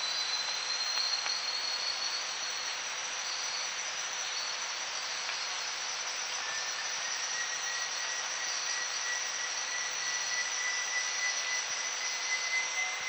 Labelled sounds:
Southern Nightingale-Wren (Microcerculus marginatus)
- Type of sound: song